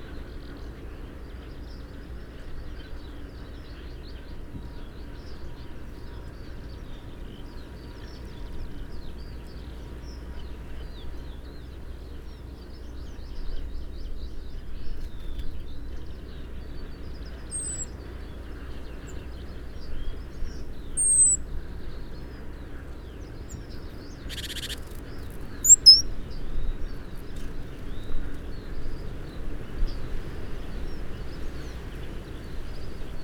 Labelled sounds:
Great Tit (Parus major)
- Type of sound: call